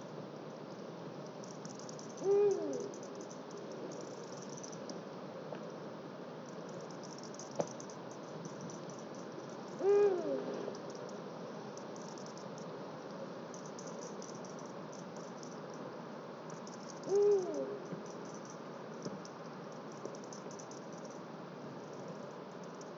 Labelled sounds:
Eurasian Eagle-Owl (Bubo bubo)
- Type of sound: song